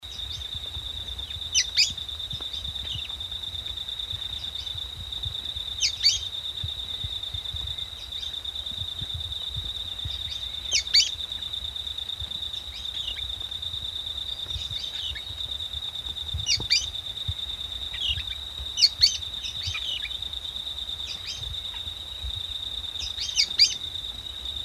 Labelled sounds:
Sooty-fronted Spinetail (Synallaxis frontalis)
- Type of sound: duet
- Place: Salta: Quebrada de la Horqueta 1, Argentina
- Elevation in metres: 1000
- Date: 2019-02-14 08:42